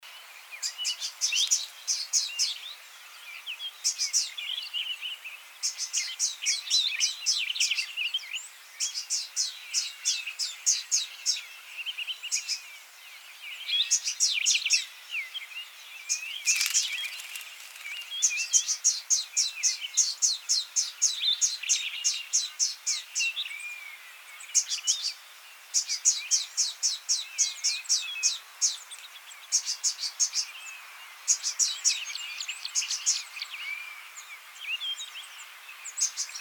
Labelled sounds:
Southern Double-collared Sunbird (Cinnyris chalybeus)
- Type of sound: call
- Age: adult
- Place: Kirstenbosch Botanical Garden, Cape Town, Western Cape, South Africa
- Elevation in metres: 130
- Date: 2019-10-17 10:25